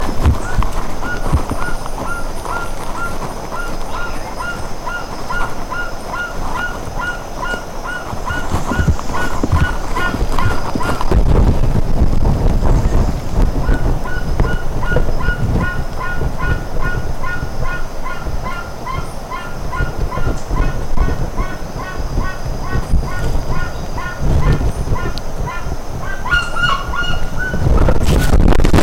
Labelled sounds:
Crested Guan (Penelope purpurascens)
- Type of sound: call
- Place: Mindo, Pichincha, Ecuador
- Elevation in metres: 1250
- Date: 2012-03-12
- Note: this is two quick cuts of the same bird calling